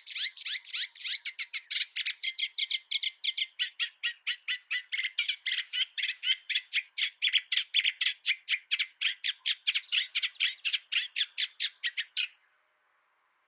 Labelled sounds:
Eurasian Reed Warbler (Acrocephalus scirpaceus)
- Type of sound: song